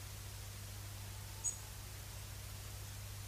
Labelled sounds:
European Robin (Erithacus rubecula)
- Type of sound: nocturnal flight call
- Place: Pléhédel, Côtes-d'Armor, Bretagne, France
- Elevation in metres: 90
- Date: 2020-10-17 03:00